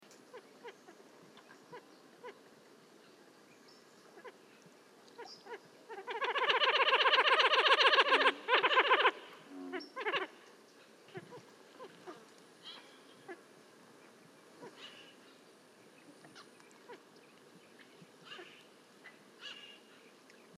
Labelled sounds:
Pied-billed Grebe (Podilymbus podiceps)
- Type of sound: pair interaction calls
- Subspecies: podiceps
- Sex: female, male
- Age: adult
- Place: San Bernardino National Wildlife Refuge, Cochise County, Arizona, United States
- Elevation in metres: 1100
- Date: 2019-09-12 12:38
- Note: two birds in alternate plumage, swimming up to each and giving pair interaction calls